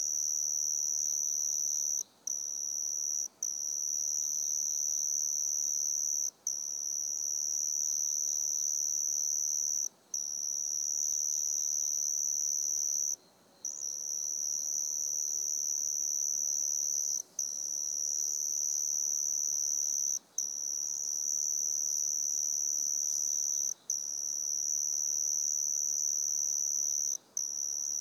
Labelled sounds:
Polionemobius taprobanense
- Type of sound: calling song